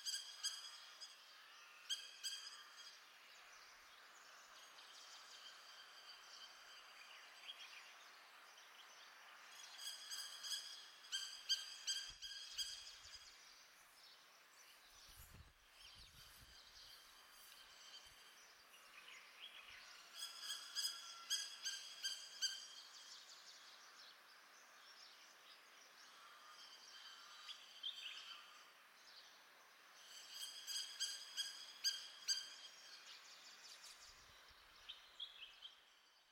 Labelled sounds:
Spur-winged Lapwing (Vanellus spinosus)
- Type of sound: alarm call